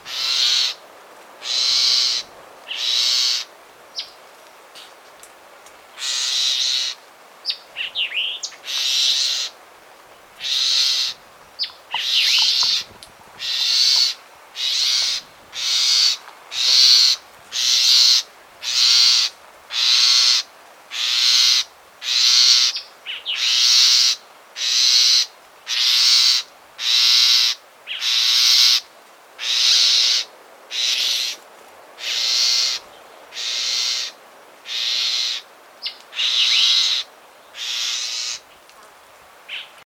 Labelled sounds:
Thick-billed Vireo (Vireo crassirostris)
- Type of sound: call